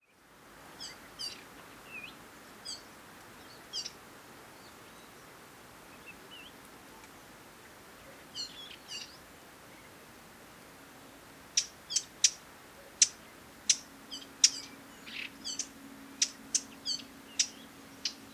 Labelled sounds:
Eurasian Blackcap (Sylvia atricapilla)
- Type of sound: call
- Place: Cabanas de Tavira (near Tavira), Tavira, Faro, Portugal
- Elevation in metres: 0
- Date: 2020-01-15 17:01